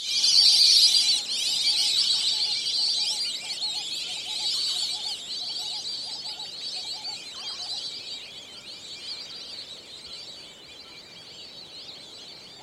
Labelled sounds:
White-faced Whistling Duck (Dendrocygna viduata)
- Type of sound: flight call
- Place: Kataba1 (near Diannah), Bignona, Région de Ziguinchor, Senegal
- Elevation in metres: 10
- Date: 2023-12-14 08:00
- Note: Calls of 50 in flight. +6dB